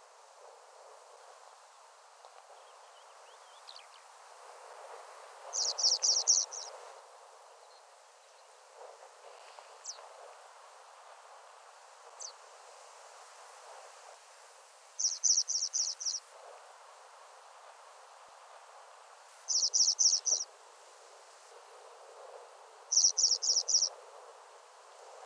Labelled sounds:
Pallas's Reed Bunting (Emberiza pallasi)